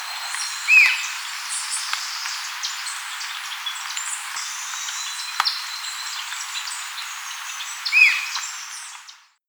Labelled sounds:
Olive-backed Woodcreeper (Xiphorhynchus triangularis)
- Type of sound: call
- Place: Cabañas San Isidro, Cosanga, Napo, Ecuador
- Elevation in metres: 2100
- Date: 2017-09-15 13:30